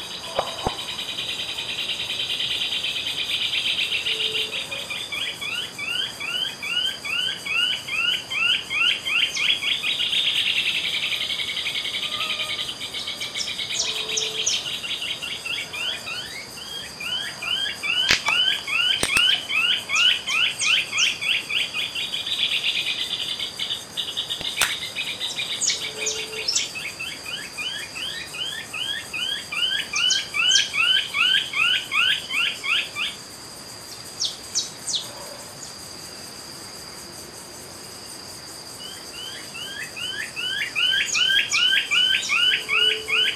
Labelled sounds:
Planalto Woodcreeper (Dendrocolaptes platyrostris)
- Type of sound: song